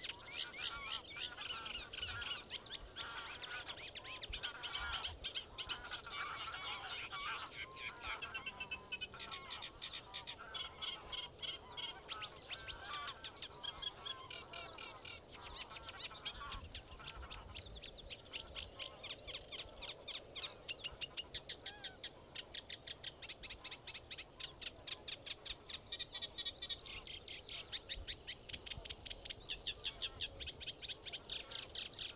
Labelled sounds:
Eurasian Reed Warbler (Acrocephalus scirpaceus)
- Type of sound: song